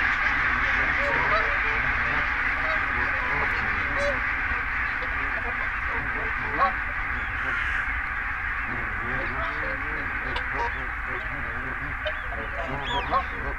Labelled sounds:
Barnacle Goose (Branta leucopsis)